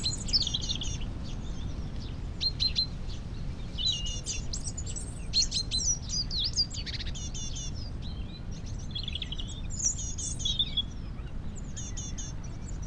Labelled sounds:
Great Tit (Parus major)
- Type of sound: call